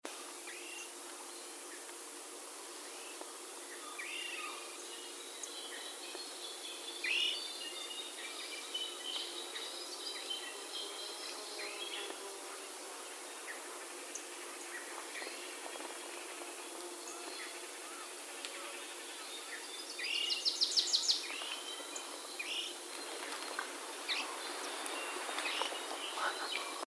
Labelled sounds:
Aztec Thrush (Ridgwayia pinicola)
- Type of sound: call
- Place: High on NE slope Volcan de Fuego (road's end), Jalisco, Mexico
- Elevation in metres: 2500
- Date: 2002-02-16 08:35
- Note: 'Churree' calls, then sound of wings from flock of about 40-50 (all males?) originally perched about 15-25m up in pine in pine-oak forest